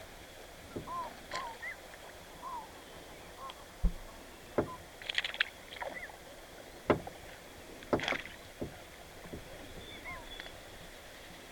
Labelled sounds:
Little Bittern (Ixobrychus minutus)
- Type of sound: migration call
- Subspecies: minutus
- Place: Akmola Region, Kazakhstan
- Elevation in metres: 300
- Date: 2015-09-02 21:00
- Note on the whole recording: Several Little and Great Bitterns start to take off from huge reed beds after ca. 30min after sunset